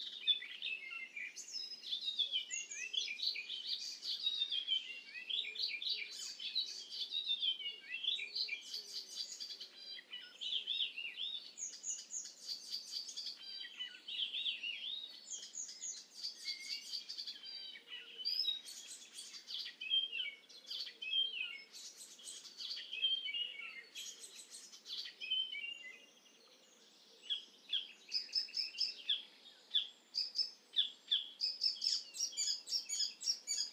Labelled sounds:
Icterine Warbler (Hippolais icterina)
- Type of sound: song